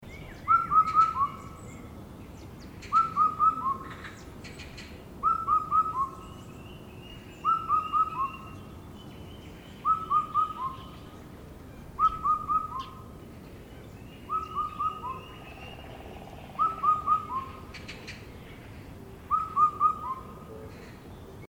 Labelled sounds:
Indian Cuckoo (Cuculus micropterus)
- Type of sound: song
- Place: Beijing, Yuanmingyuan Park, China
- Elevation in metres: 50
- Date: 2022-05-24 10:00
- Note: Zoom H5+NTG5